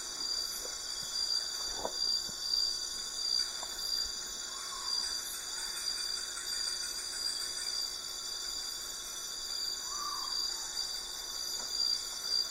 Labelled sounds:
Moluccan Owlet-nightjar (Aegotheles crinifrons)